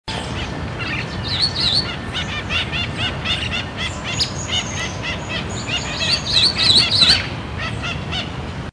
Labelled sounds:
Rufous-crowned Greenlet (Hylophilus poicilotis)
- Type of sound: song
- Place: Vargem Grande - Teresópolis - RJ, Brazil
- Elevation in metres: 900
- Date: 2005-08-07 08:10